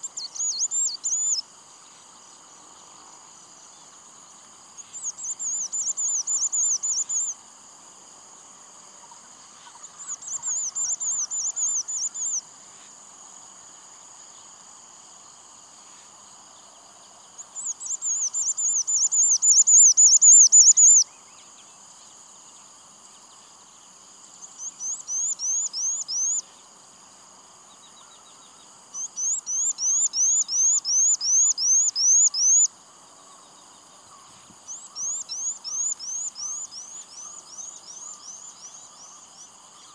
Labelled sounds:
Indochinese Bush Lark (Mirafra erythrocephala)
- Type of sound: song